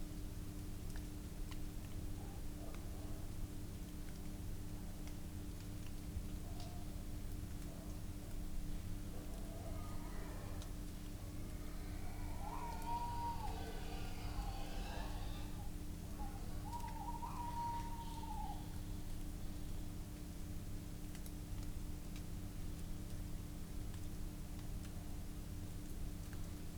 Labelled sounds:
Tawny Owl (Strix aluco)
- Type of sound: call